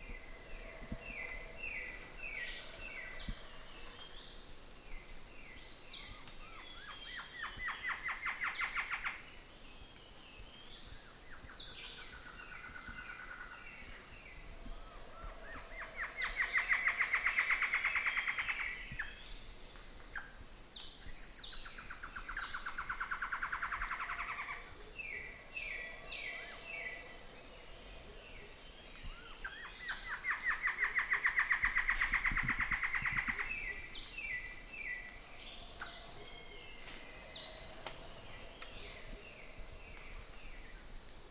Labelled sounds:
Black-headed Trogon (Trogon melanocephalus)
- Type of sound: song